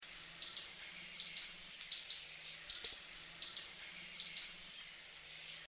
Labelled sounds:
Spotted Tody-Flycatcher (Todirostrum maculatum)
- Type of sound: song
- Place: Boa Vista, Roraima, Brazil
- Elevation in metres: 80
- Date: 2022-01-15 08:45